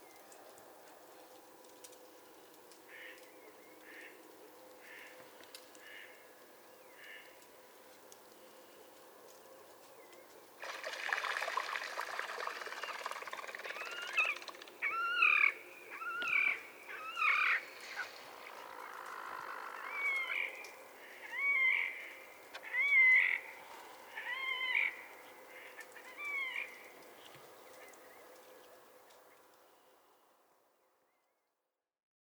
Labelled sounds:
Horned Grebe (Podiceps auritus)